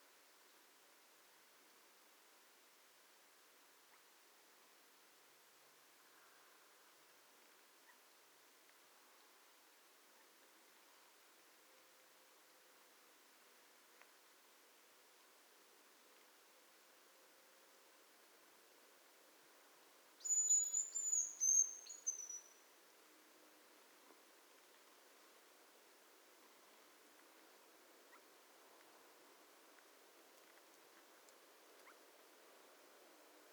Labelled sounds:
Hazel Grouse (Tetrastes bonasia)